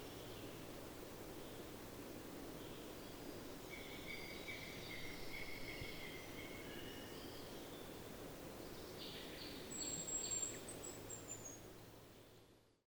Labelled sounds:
Hazel Grouse (Tetrastes bonasia)
- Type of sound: song